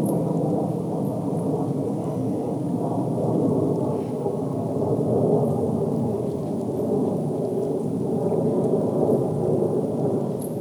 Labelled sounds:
Tawny Owl (Strix aluco)
- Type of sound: song